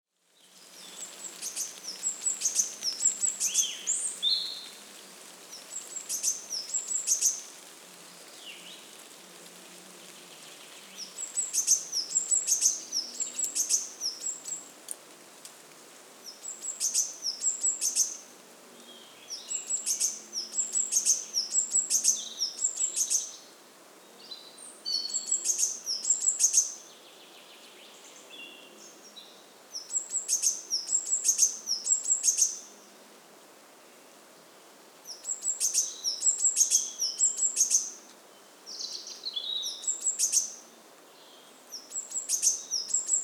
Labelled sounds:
Eurasian Blue Tit (Cyanistes caeruleus)
- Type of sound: call
- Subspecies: raddei
- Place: Makarud, Mazandaran Province, Iran
- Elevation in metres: 1400
- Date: 2022-04-19 13:05